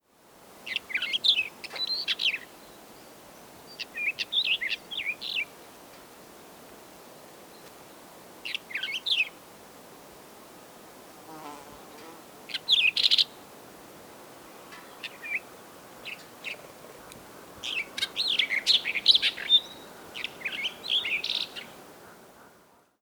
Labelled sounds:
Black Wheatear (Oenanthe leucura)
- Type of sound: song
- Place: Table de Jugurtha, Qalat -As-Sanan, El Kef, Tunisia
- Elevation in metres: 1200
- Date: 2016-02-22 09:30